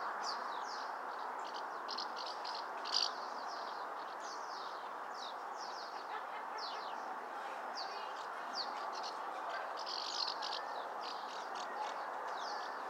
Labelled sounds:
Common House Martin (Delichon urbicum)
- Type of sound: flight call